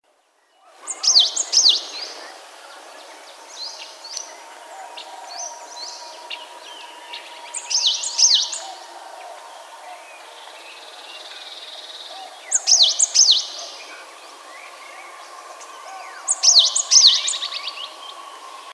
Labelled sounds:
Cinereous Tit (Parus cinereus)
- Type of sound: song
- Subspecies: templorum
- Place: Tmat Boey, Preah Vihear Province, Cambodia
- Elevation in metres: 85
- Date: 2009-01-28